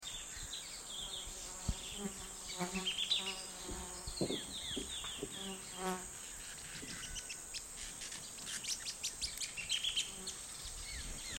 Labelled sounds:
Mouse-colored Tyrannulet (Phaeomyias murina)
- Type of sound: call
- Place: San Lorenzo (pipeline track), Loreto, Peru
- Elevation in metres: 150
- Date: 2013-06-10